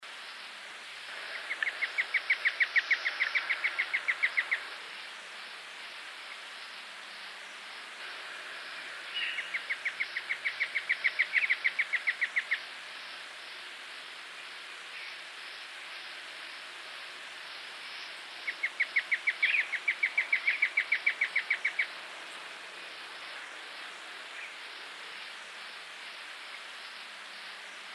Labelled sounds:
Black-hooded Antwren (Formicivora erythronotos)
- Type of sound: call, song
- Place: Rio Florestão, Angra dos Reis, Rio de Janeiro, Brazil
- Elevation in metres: 5
- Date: 1997-02-20 6:20